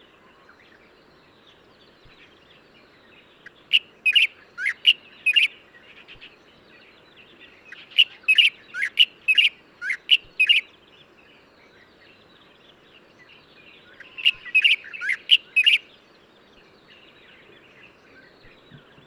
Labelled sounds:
Light-vented Bulbul (Pycnonotus sinensis)